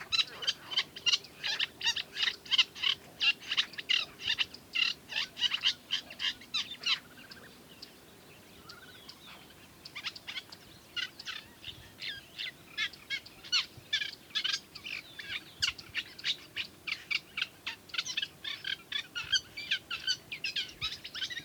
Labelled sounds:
Eurasian Reed Warbler (Acrocephalus scirpaceus)
- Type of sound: song